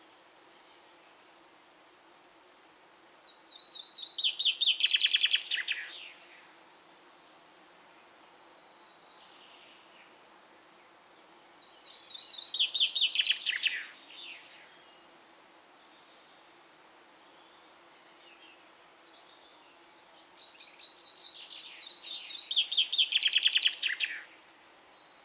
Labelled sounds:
Common Chaffinch (Fringilla coelebs)
- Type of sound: song